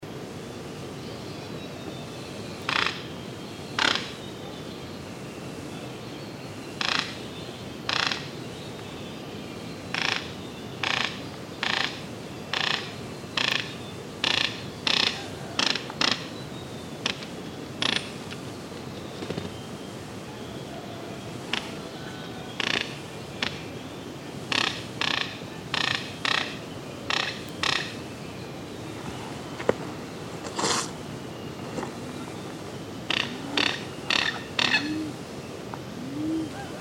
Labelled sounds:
Plate-billed Mountain Toucan (Andigena laminirostris)
- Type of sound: call
- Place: Carchi: Loma Laurel, Ecuador
- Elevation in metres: 2350
- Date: 1997-08-14 6:21